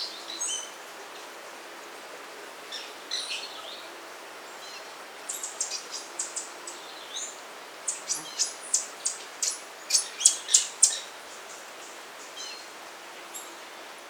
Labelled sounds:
Crested Ant Tanager (Habia cristata)
- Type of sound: call